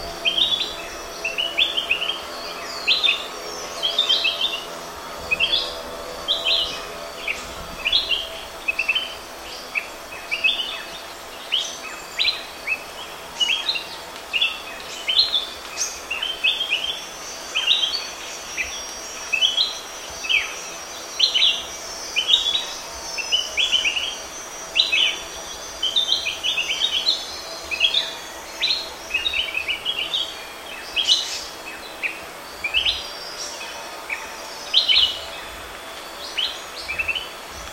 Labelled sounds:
Spectacled Bulbul (Ixodia erythropthalmos)
- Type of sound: song
- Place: Taman Negara, Pahang, Malaysia
- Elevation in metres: 100
- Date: 2013-09-10 10:30